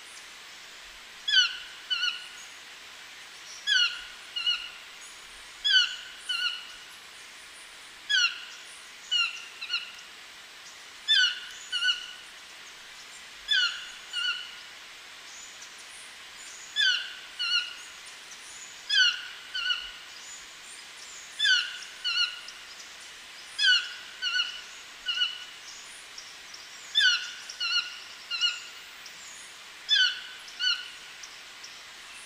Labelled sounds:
Yellow-throated Toucan (Ramphastos ambiguus)
- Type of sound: call